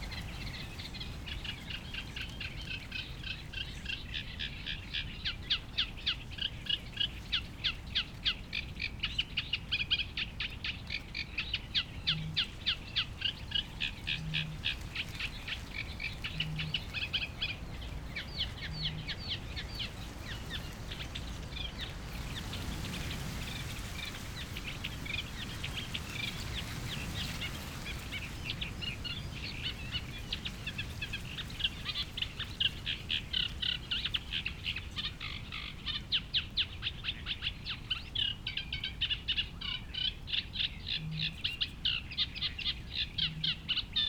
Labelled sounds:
Eurasian Reed Warbler (Acrocephalus scirpaceus)
- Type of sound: song